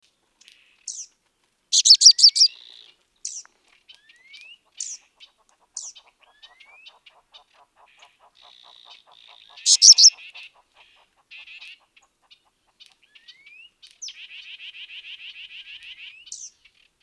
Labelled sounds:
Yellow-vented Eremomela (Eremomela flavicrissalis)
- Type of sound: call
- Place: Negele - Soda Road, 11 km west of Hudet, Ethiopia
- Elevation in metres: 850
- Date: 2015-01-05 11:40